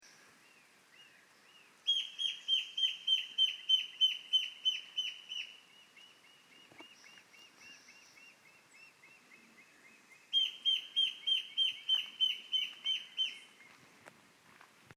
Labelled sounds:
Zeledon's Antbird (Percnostola zeledoni)
- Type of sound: song
- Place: Mashpi Road, Pichincha, Ecuador
- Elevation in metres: 1400
- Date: 2014-12-18 08:30
- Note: No modification to original recording